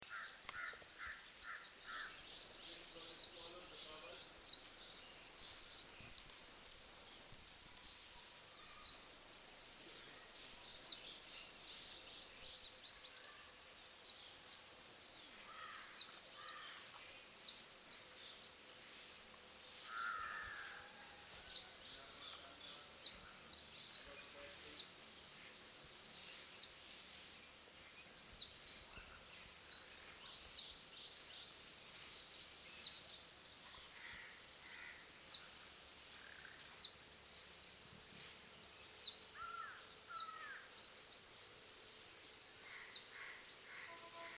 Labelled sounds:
Crimson-backed Sunbird (Leptocoma minima)
- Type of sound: song
- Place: Molem National Park, Goa, India
- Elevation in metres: 70
- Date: 2010-01-10